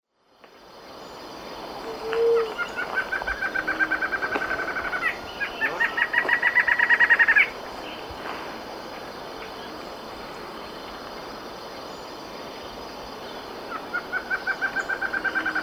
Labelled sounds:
Lined Antshrike (Thamnophilus tenuepunctatus)
- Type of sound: duet
- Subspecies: berlepschi
- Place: Zamora-Chinchipe: S of Palanda, Ecuador
- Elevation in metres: 1200